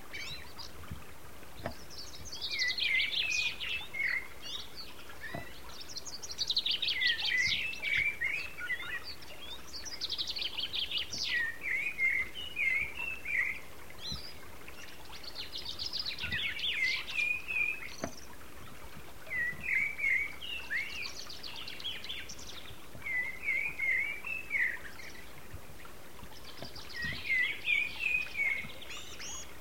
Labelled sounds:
Common Chaffinch (Fringilla coelebs)
- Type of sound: song